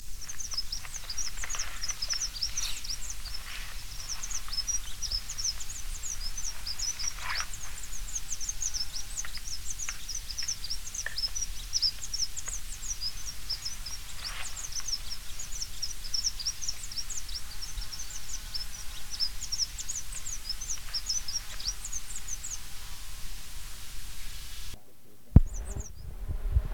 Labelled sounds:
Moustached Flowerpiercer (Diglossa mystacalis)
- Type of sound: song
- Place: Manu Andean Slope, Cuzco, Peru
- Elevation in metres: 1000
- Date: 1995-06-27 07:00
- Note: ID certainty 100%. (Archiv. tape 30 side A track 4 seq. A)